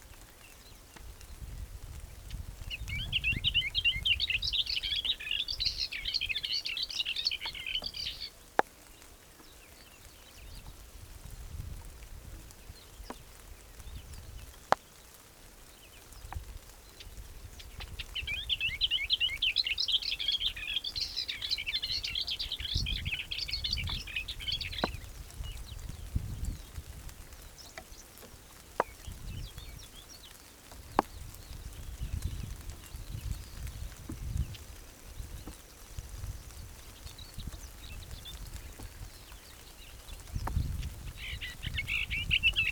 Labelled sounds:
Booted Warbler (Iduna caligata)
- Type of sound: song